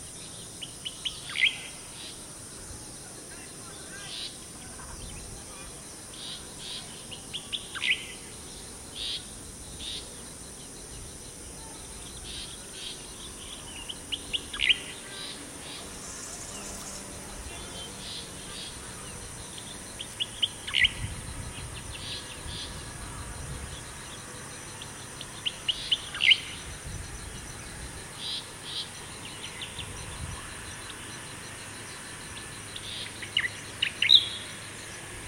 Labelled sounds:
Striated Grassbird (Megalurus palustris)
- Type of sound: song
- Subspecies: palustris
- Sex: male
- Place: Mt Merapi, Java, Indonesia
- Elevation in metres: 1900
- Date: 2015-04-04 12:00